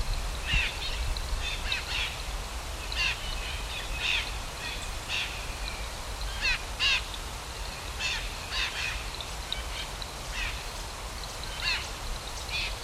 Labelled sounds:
Golden-plumed Parakeet (Leptosittaca branickii)
- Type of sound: call